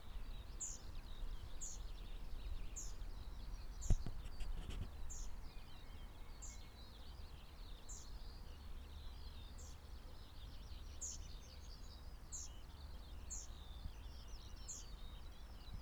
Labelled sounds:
Yellowhammer (Emberiza citrinella)
- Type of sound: alarm call, call
- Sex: male
- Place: Gmina Rydzyna (near Dąbcze), leszczyński, Wielkopolskie, Poland
- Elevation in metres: 90
- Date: 2020-06-16 19:00
- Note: Small meadow close to small water reservoir. Male with food for nestlings. Nest not found. Recorder Zoom H1N